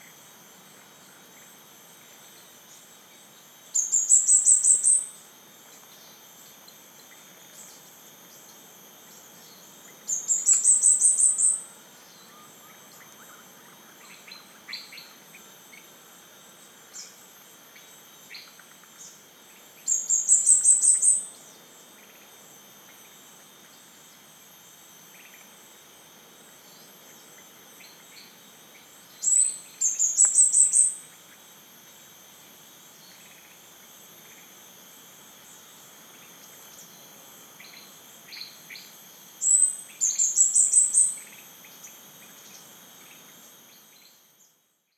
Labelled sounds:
Orange-bellied Flowerpecker (Dicaeum trigonostigma)
- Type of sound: song